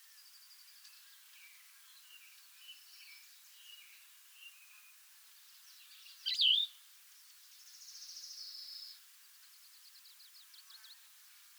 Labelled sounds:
Plumbeous Vireo (Vireo plumbeus)